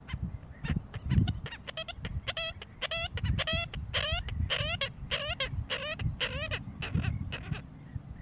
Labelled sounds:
Hawaiian Coot (Fulica alai)
- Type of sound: call
- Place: Kealia NWR, Kihei, Maui County, Hawaii, United States
- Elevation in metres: 0
- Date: 2016-11-09 08:00